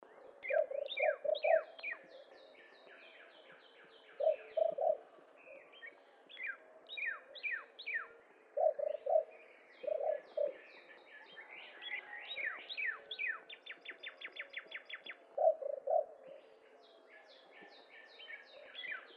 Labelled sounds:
Russet-crowned Motmot (Momotus mexicanus)
- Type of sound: call, interaction calls
- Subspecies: vanrossemi
- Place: Arroyo Uvalama, Álamos, Sonora, Mexico
- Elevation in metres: 400
- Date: 2018-05-10 05:23